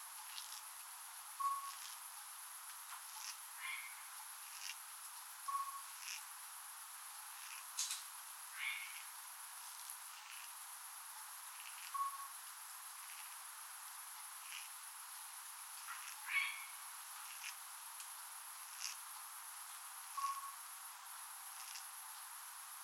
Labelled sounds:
Grey Heron (Ardea cinerea)
- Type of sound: flight call